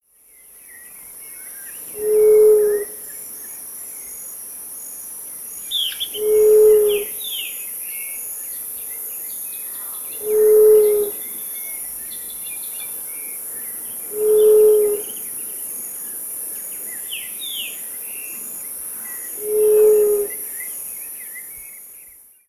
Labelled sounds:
Ruddy Quail-Dove (Geotrygon montana)
- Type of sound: song
- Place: Cerro Cora, Candelaria, Misiónes, Argentina
- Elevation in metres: 160
- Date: 2020-10-17 17:00
- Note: A baja altura, oculta dentro de una capuera, borde de camino consolidado en cercanías a un arroyo (Villa Venecia)